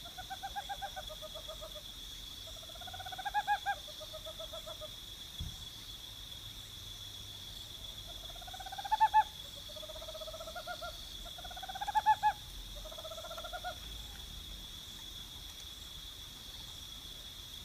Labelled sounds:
Tropical Screech Owl (Megascops choliba)